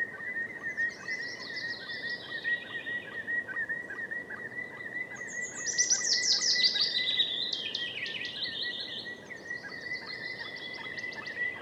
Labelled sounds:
Common Greenshank (Tringa nebularia)
- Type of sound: song